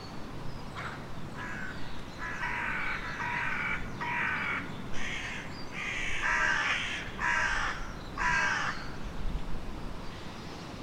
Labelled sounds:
Carrion Crow (Corvus corone)
- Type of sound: call, flight call
- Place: Great Britain (near London), Greater London, England, United Kingdom
- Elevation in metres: 70
- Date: 2020-08-23 06:00